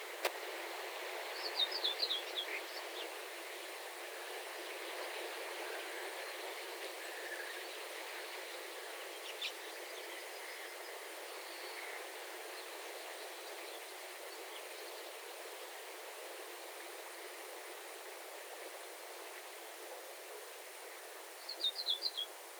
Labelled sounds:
Common Whitethroat (Curruca communis)